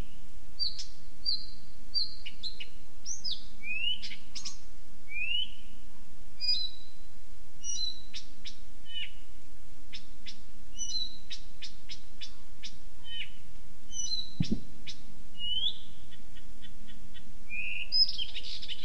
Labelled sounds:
Blyth's Reed Warbler (Acrocephalus dumetorum)
- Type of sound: song